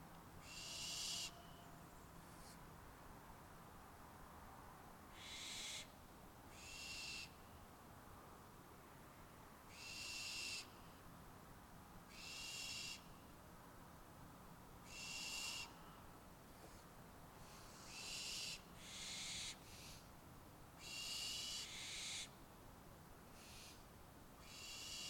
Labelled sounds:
Western Barn Owl (Tyto alba)